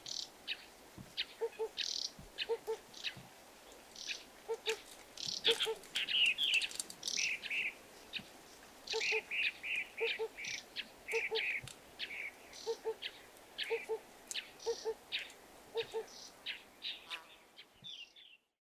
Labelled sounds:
Oriental Cuckoo (Cuculus optatus)
- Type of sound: song